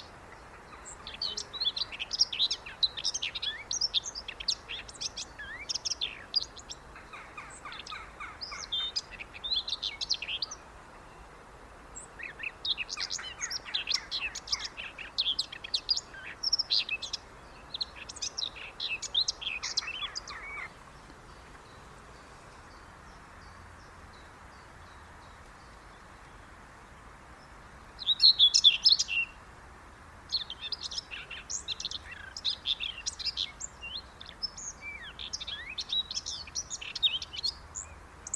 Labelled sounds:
Common Whitethroat (Curruca communis)